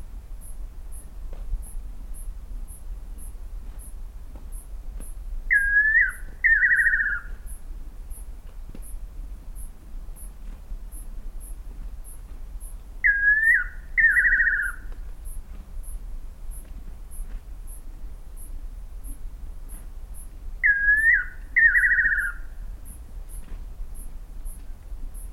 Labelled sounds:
Black-shouldered Nightjar (Caprimulgus nigriscapularis)
- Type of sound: song